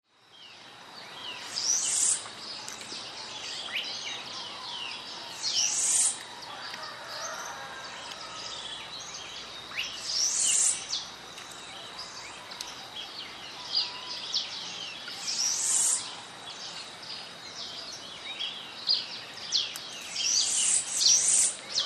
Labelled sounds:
Bananaquit (Coereba flaveola)
- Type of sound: call, song
- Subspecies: intermedia
- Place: Sucúa, Morona Santiago, Ecuador
- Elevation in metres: 850
- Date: 2018-09-22 06:00